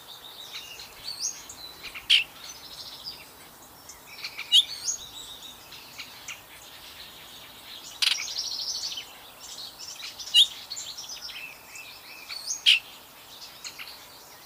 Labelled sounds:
Hooded Oriole (Icterus cucullatus)
- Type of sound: call